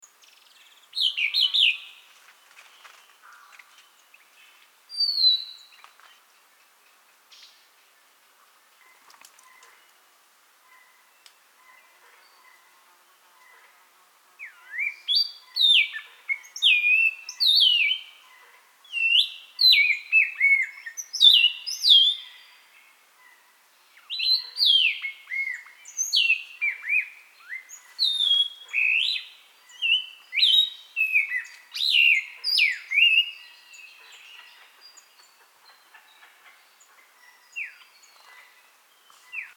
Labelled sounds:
Spot-throat (Modulatrix stictigula)
- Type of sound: call, song
- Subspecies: pressa
- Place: Uswun Unga Scarp Fores Nat Forest Reserve, above Uluti, Udzungwa Mts., Tanzania
- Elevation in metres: 1600
- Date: 2017-10-04 17:22